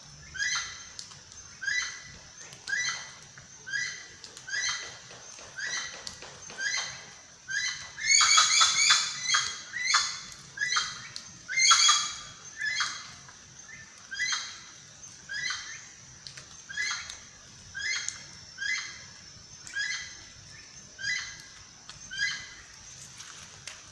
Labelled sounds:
Grey-headed Chachalaca (Ortalis cinereiceps)
- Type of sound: song